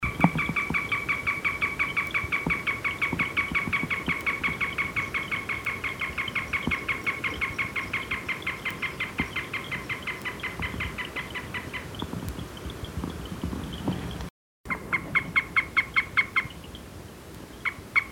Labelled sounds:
Blackish Tapaculo (Scytalopus latrans)
- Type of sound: song
- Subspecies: subcinereus
- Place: Azuay: Laguna Illincocha, Cajas plateau, Ecuador
- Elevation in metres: 3900
- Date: 1991-02-28